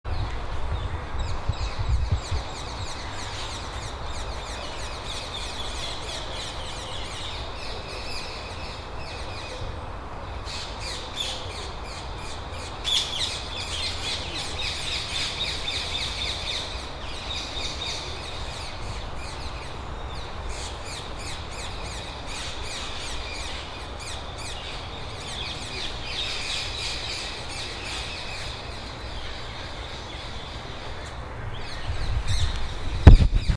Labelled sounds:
Rose-ringed Parakeet (Psittacula krameri)
- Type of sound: call
- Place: parque de maría luisa, sevilla, andalucía, Spain
- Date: 2015-01-08